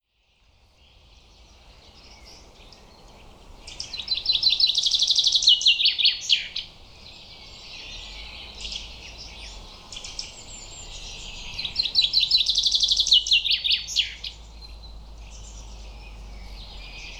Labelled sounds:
Common Chaffinch (Fringilla coelebs)
- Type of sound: song
- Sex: male
- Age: adult
- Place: Corigliano-Rossano, Province of Cosenza, Calabria, Italy
- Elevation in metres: 1000
- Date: 2023-06-19 12:12